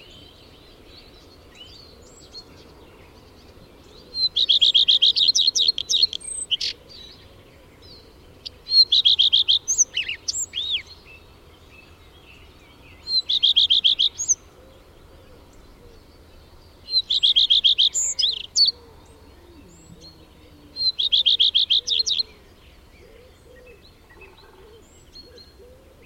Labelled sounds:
Common Redstart (Phoenicurus phoenicurus)
- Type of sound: song